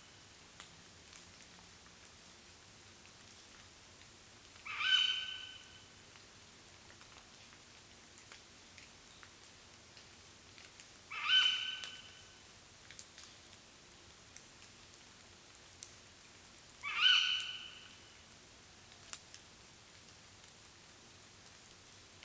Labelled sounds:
Tawny Owl (Strix aluco)